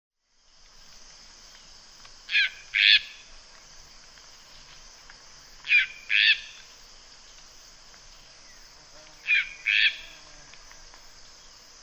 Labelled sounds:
Blue-throated Roller (Eurystomus gularis)
- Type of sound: call
- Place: Bobiri Butterfly Reserve, Ghana
- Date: 2022-03-12 15:30